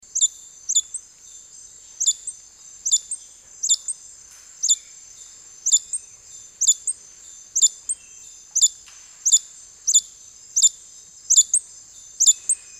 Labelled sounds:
Great-billed Hermit (Phaethornis malaris)
- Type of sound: song
- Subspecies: moorei
- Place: Yasuní Research Station, Parque Nacional Yasuní, Orellana, Ecuador
- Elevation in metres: 250
- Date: 2010-08-22 11:40
- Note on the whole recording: song at a lek